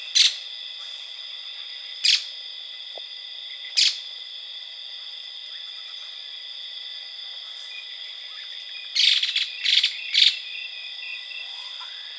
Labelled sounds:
Streak-capped Treehunter (Thripadectes virgaticeps)
- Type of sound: call
- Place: Septimo Paraiso, Mindo, Pichincha, Ecuador
- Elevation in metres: 1400
- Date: 2017-09-22 18:00